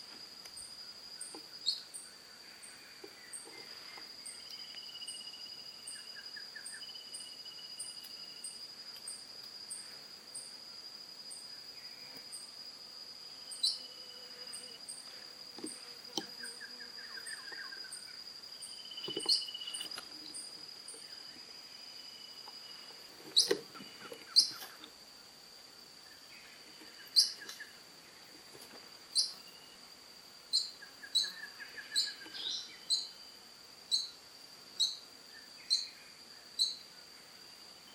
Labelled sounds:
Short-tailed Pygmy Tyrant (Myiornis ecaudatus)
- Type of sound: flight call, song
- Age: adult
- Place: Sinop, Cascalheiras - Mato Grosso, Brazil
- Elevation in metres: 340
- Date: 2022-09-18 6:41
- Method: in the hand